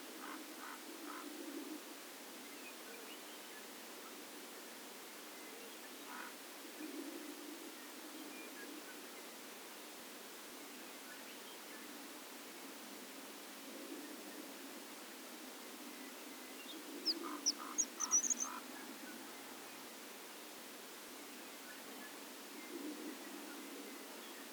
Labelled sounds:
Horned Lark (Eremophila alpestris)
- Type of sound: song